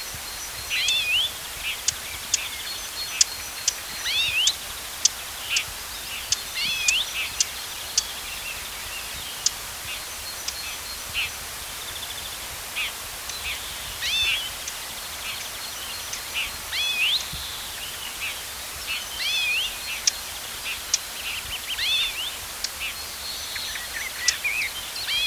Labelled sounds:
European Greenfinch (Chloris chloris)
- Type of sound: call